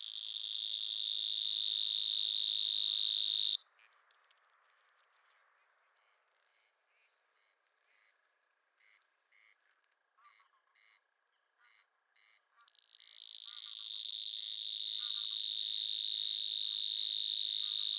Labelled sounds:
Savi's Warbler (Locustella luscinioides)
- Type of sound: song